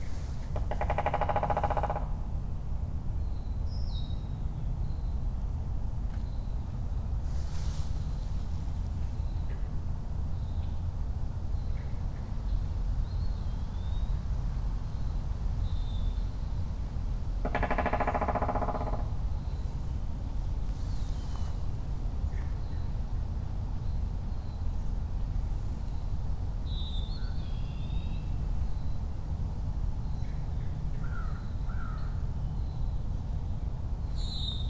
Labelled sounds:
Pileated Woodpecker (Dryocopus pileatus)
- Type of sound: drumming
- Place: South end of Lakeview Rd, Bloomington, Hennepin County, Minnesota, United States
- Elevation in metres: 260
- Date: 2020-06-13 09:00